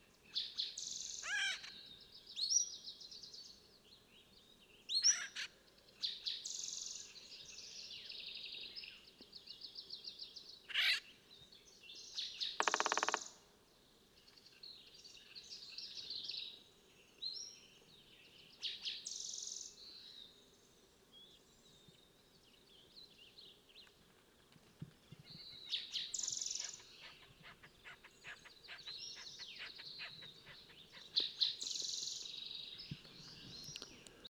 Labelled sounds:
Spotted Towhee (Pipilo maculatus)
- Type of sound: song